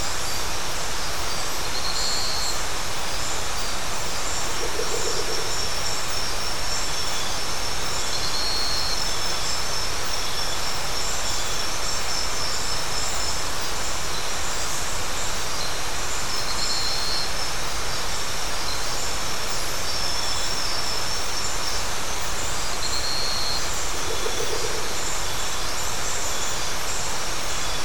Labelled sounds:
Band-bellied Owl (Pulsatrix melanota)
- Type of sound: song